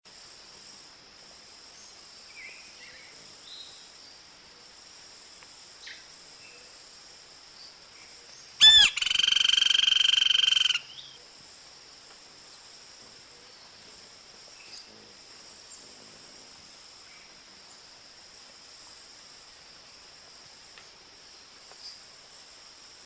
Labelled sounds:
Golden-olive Woodpecker (Colaptes rubiginosus)
- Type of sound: song
- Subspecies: yucatanensis
- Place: Cockscomb Basin Jaguar Preserve, Dangriga Prov., Belize
- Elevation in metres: 70
- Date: 1994-03-16 09:00
- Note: Natural trilled song preceeded by a descending 'pew'. The voice of this population is very similar to those of the central and southern Andes, but (interestingly) not so much to those in the northern Andes and western lowlands of South America